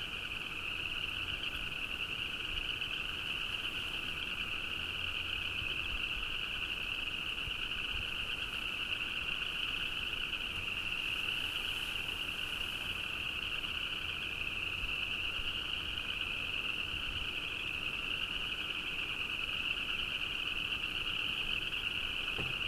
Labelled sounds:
New Jersey Chorus Frog (Pseudacris kalmi)
- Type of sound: advertisement call